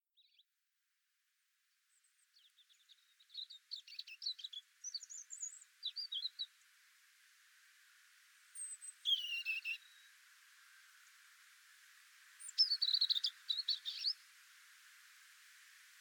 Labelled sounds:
European Robin (Erithacus rubecula)
- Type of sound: song
- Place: Venezia, Città Metropolitana di Venezia, Veneto, Italy
- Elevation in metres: 0
- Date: 2017-11-01 08:30